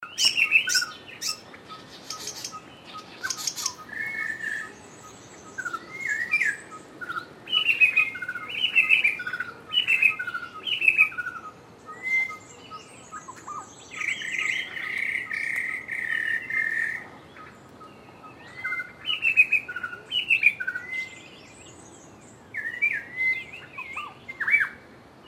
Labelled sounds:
Chorister Robin-Chat (Cossypha dichroa)
- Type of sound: imitation, song
- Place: Port Alfred, Western District, Eastern Cape, South Africa
- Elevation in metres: 30
- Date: 2019-03-30 09:00
- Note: Bird seen in a tree mimicking Brown-hooded Kingfisher throughout this clip and at the end a brief mimicking of Black-headed Oriole. Recorded in autumn in a tree in woodland beside a bend in a river